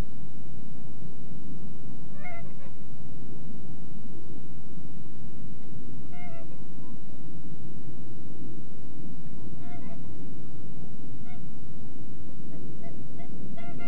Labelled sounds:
Whooper Swan (Cygnus cygnus)
- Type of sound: nocturnal flight call